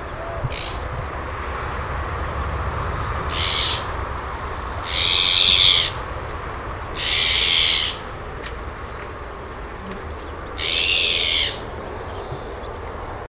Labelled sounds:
Iberian Magpie (Cyanopica cooki)
- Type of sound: alarm call